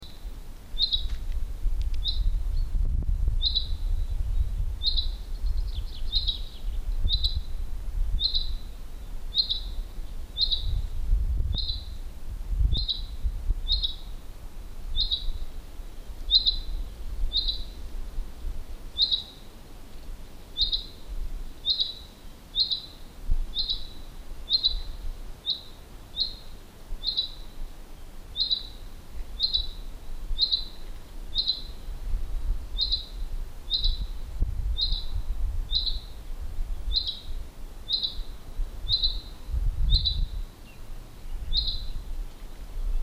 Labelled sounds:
Common Chaffinch (Fringilla coelebs)
- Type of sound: call
- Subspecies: coelebs
- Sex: male
- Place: La Teste-de-Buch, Gironde, Aquitaine, France
- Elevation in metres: 40
- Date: 2014-03-19 11:00
- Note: Bird foraging in low vegetation, in a pile of dead branches in pine forest above the sea. It was hopping from branch to branch while calling. It was neither alarmed nor excited, only foraging alone in this pile of dead wood. Bright coloured plumage with dark reddish breast typical of this species